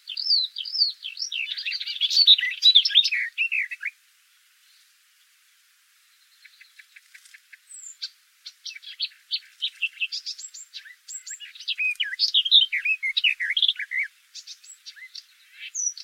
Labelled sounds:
Marsh Warbler (Acrocephalus palustris)
- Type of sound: song